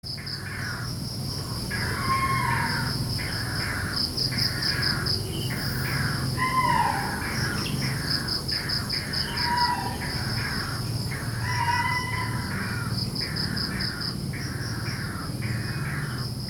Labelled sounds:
Philippine Megapode (Megapodius cumingii)
- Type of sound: call
- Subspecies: dillwyni
- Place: Puerto Galera, Oriental Mindoro, MIMAROPA, Philippines
- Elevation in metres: 40
- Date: 2016-10-14 06:30